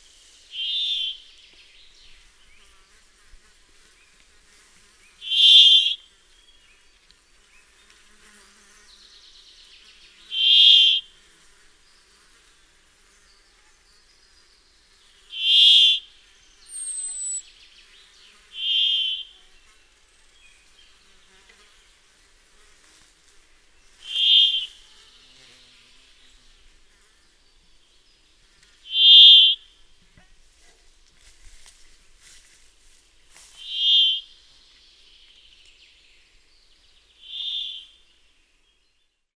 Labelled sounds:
Brambling (Fringilla montifringilla)